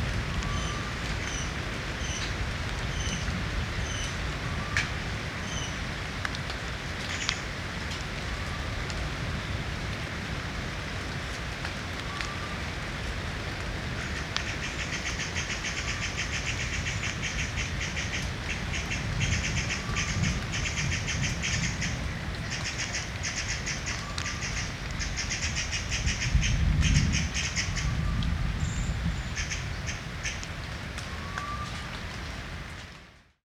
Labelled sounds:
Rufous Sibia (Heterophasia capistrata)
- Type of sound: call